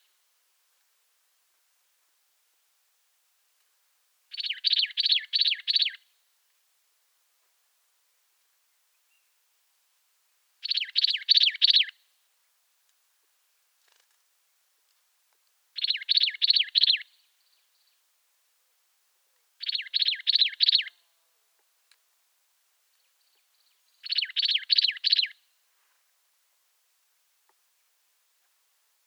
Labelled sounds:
Juniper Titmouse (Baeolophus ridgwayi)